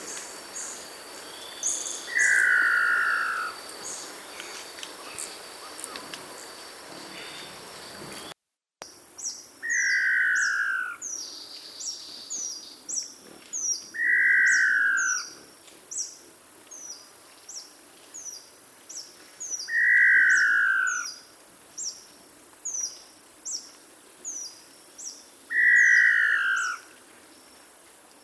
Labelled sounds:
Giant Antshrike (Batara cinerea)
- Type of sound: call